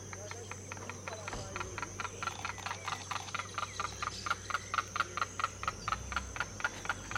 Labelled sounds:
Crested Caracara (Caracara plancus)
- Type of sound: call
- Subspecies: plancus
- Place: southeast of Corumbá, Mato Grosso do Sul, Brazil
- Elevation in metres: 90
- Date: 2016-11-06 18:30